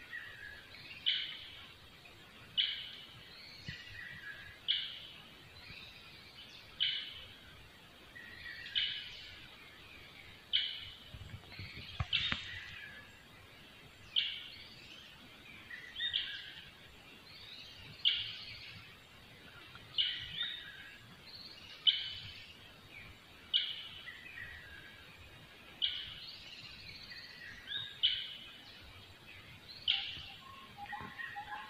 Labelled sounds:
African Goshawk (Accipiter tachiro)
- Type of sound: call